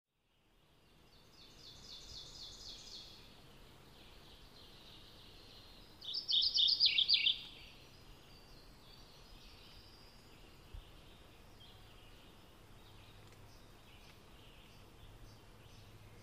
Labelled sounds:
Mourning Warbler (Geothlypis philadelphia)
- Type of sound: song
- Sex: male
- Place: Jordan River Road, Antrim County, Michigan, United States
- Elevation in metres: 320
- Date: 2017-06-07 08:30
- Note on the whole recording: Male singing from hardwood shrubbery near the road